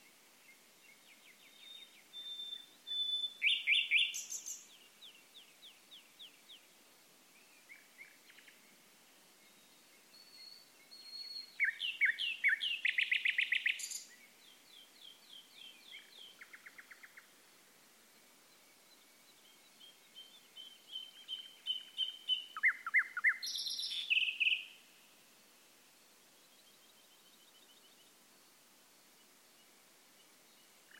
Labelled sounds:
Common Nightingale (Luscinia megarhynchos)
- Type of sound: song